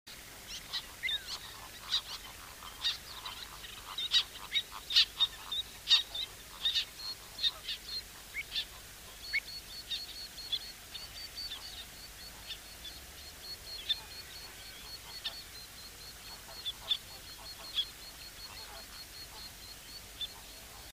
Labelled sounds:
Little Tern (Sternula albifrons)
- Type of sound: begging call, flight call
- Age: juvenile
- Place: salinas de bonanza, sanlúcar de barrameda, cádiz, andalucía, Spain
- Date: 2016-08-07